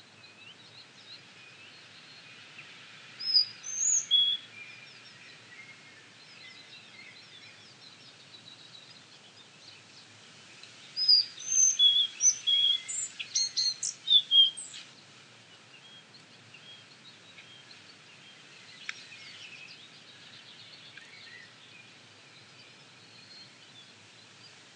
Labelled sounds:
Collared Flycatcher (Ficedula albicollis)
- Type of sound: song